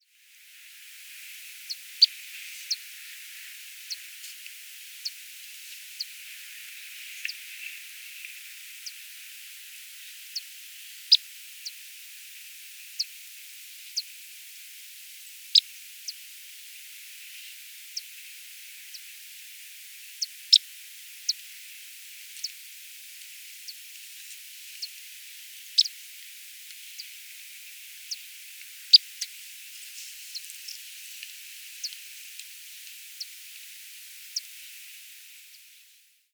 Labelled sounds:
Buff-winged Cinclodes (Cinclodes fuscus)
- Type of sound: call
- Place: Embalse El Yeso, Chile
- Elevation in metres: 2700
- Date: 2015-02-22 12:00
- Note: The buff-winged Cinclodes sang a modulated call like a chirp with an ascendent-descendent pitch. The rufous-collared sparrow sang a call with a modulation going down. The Cinclodes call is louder than the sparrow